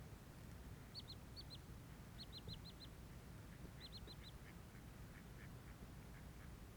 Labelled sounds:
Wood Sandpiper (Tringa glareola)
- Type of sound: call
- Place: Gmina Rydzyna (near Dąbcze), leszczyński, wielkopolskie, Poland
- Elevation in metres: 90
- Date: 2019-08-27 04:10
- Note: Nocturnal recording at small water reservoir (40 ha), close to small city. Recorder Zoom H1